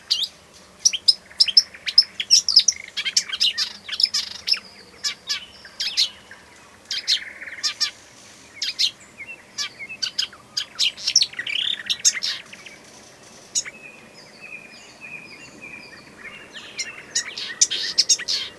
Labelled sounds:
Marsh Warbler (Acrocephalus palustris)
- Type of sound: song